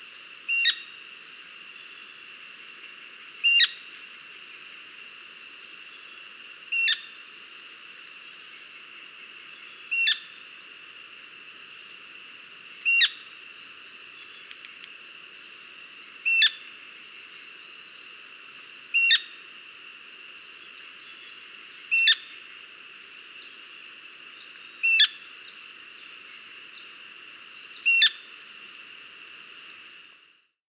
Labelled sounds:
Northern Royal Flycatcher (Onychorhynchus mexicanus)
- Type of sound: call